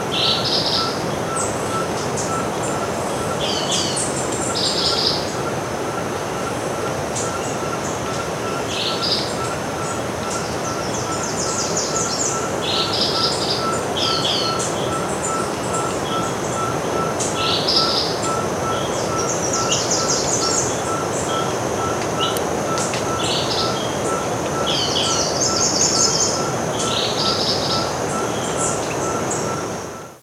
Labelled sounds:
Cloud-forest Pygmy Owl (Glaucidium nubicola)
- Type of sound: song